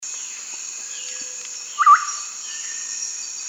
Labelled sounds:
Black-capped Tinamou (Crypturellus atrocapillus)
- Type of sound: song
- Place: Reserva Extrativista Alto Juruá. Caipora, Brazil
- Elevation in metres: 230
- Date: 1999-09-19 07:54
- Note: Bamboo in terra firme forest